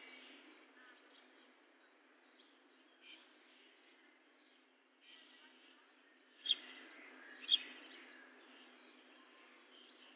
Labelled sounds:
House Sparrow (Passer domesticus)